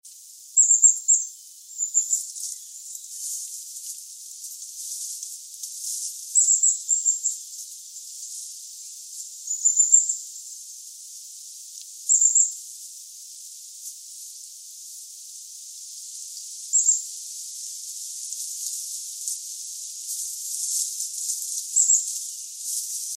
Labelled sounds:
Common Sunbird-Asity (Neodrepanis coruscans)
- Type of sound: call
- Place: Ranomafana trail, Ranomafana NP, Fianarantsoa Prov., Madagascar
- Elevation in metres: 1100
- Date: 2010-11-13 10:21